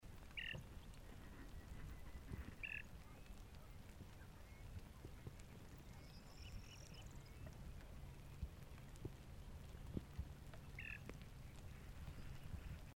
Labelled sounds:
Iberian Grey Shrike (Lanius meridionalis)
- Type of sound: call
- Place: Llacunes de Montral, Spain
- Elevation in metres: 230
- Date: 2009-04-26 09:30
- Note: male, adult